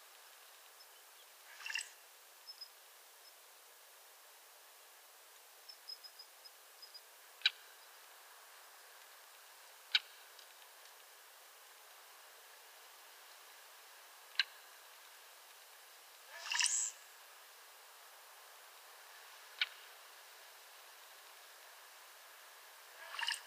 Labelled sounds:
Brewer's Blackbird (Euphagus cyanocephalus)